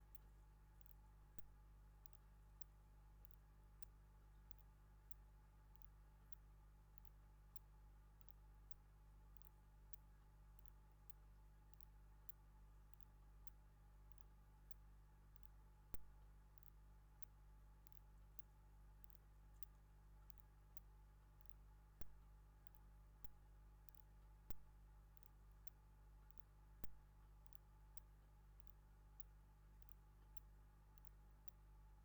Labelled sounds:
Brunner's Plump Bush-cricket (Isophya brunneri)
- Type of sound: calling song
- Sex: male
- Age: adult
- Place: Crimea, Chetyrdag, Ukraine
- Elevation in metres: 1250
- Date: 2010-07-26 23:30
- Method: studio recording